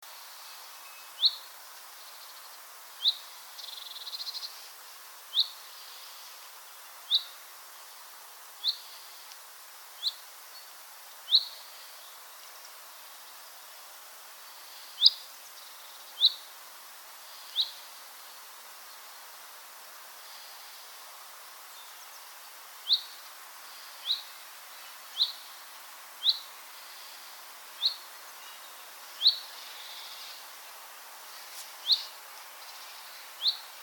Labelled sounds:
Common Chaffinch (Fringilla coelebs)
- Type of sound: call
- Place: Jolkby, Kirkkonummi, Uusimaa, Finland
- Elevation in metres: 30
- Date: 2014-04-08 07:55